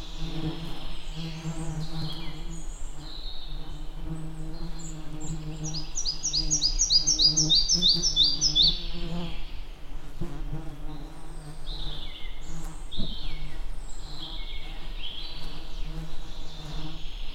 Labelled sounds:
Red-breasted Flycatcher (Ficedula parva)
- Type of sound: song